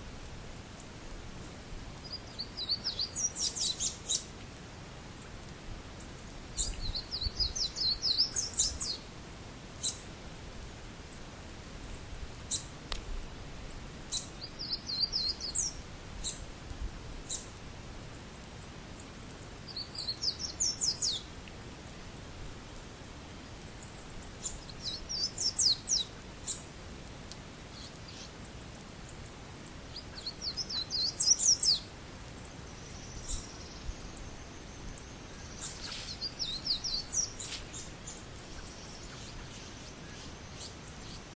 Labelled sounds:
Golden-crowned Warbler (Basileuterus culicivorus)